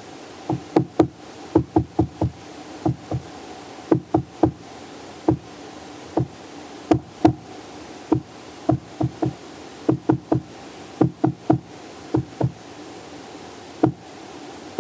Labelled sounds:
Black Woodpecker (Dryocopus martius)
- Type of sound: drumming